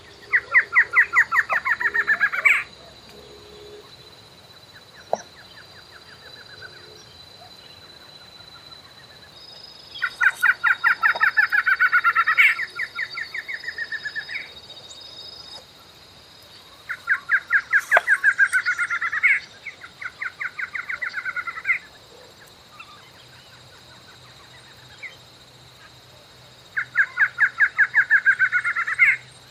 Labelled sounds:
Barred Antshrike (Thamnophilus doliatus)
- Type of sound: song
- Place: Cristianópolis, Fazenda Marco Polo - Goiás, Brazil
- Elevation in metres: 800
- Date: 2022-07-09 6:53